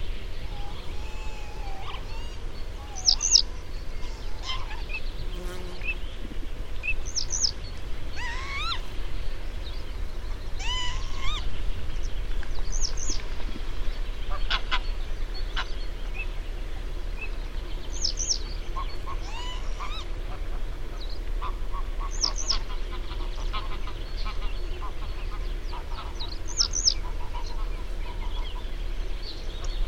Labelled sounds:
Western Yellow Wagtail (Motacilla flava)
- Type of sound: song